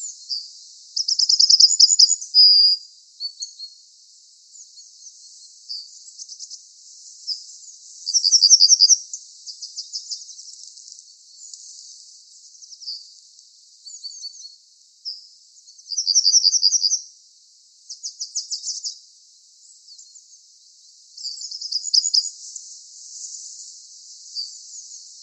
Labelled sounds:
Yellowhammer (Emberiza citrinella)